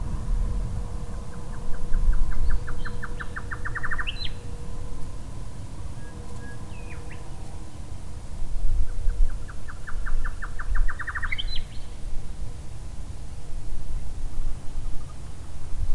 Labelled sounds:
Grey Shrikethrush (Colluricincla harmonica)
- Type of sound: song
- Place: Native Gap Conservation Reserve (near Anmatjere), Central Desert Shire, Northern Territory, Australia
- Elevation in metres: 650
- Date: 2017-05-13 07:30
- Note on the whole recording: From a longer ARU recording